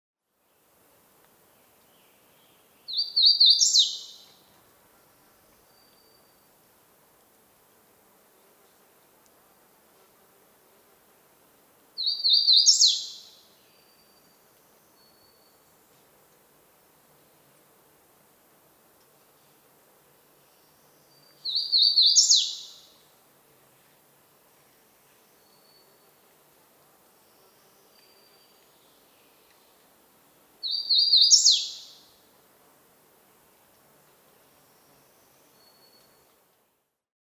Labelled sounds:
Hooded Warbler (Setophaga citrina)
- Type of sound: song
- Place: Great Smoky Mountains National Park, Schoolhouse Gap Trail, Blount County, Tennessee, United States
- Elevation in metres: 550
- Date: 2015-06-09 09:15